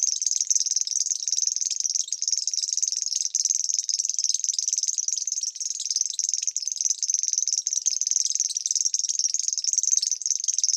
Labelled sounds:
Common Grasshopper Warbler (Locustella naevia)